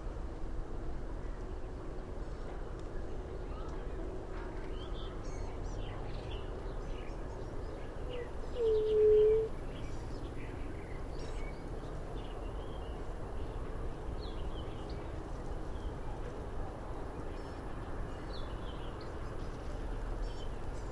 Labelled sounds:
White-tipped Dove (Leptotila verreauxi)
- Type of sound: song